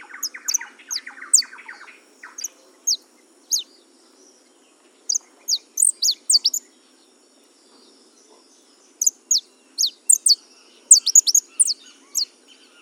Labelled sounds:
Saffron Finch (Sicalis flaveola)
- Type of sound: dawn song